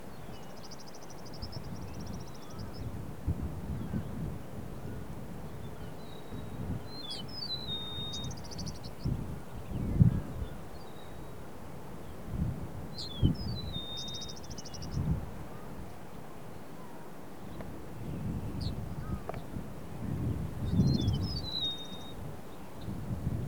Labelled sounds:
Eastern Meadowlark (Sturnella magna)
- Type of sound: call, song
- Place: Nags Head, Dare County, North Carolina, United States
- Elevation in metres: 0
- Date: 2018-02-25 08:00
- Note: Need ID help with the "chitter" heard four times here, AND the melodic song heard at ~ 7, 13 and 21 sec. Thanks